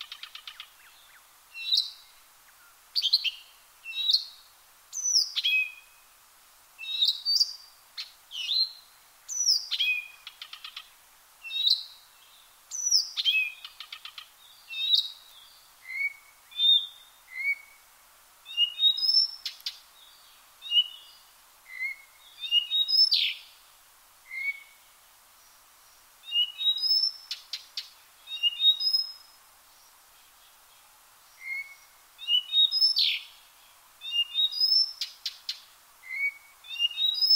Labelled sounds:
Blyth's Reed Warbler (Acrocephalus dumetorum)